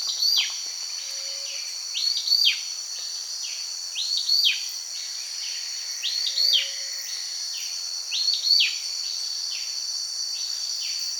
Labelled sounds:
Dot-backed Antbird (Hylophylax punctulatus)
- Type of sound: call